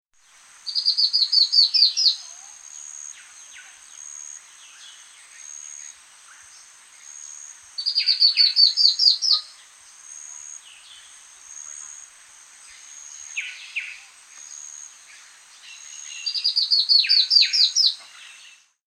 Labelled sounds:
Black-throated Antbird (Myrmophylax atrothorax)
- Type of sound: song
- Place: Cumaceba lodge, Loreto, Peru
- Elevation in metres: 100
- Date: 2010-07-30 8:30